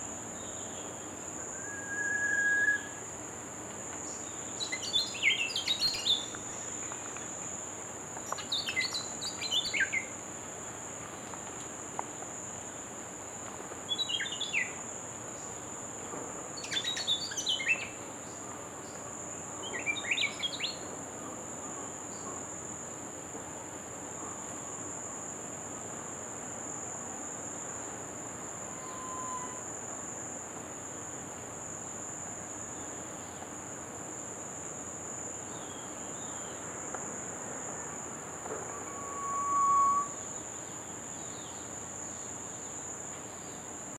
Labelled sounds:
Palau Bush Warbler (Horornis annae)
- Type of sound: song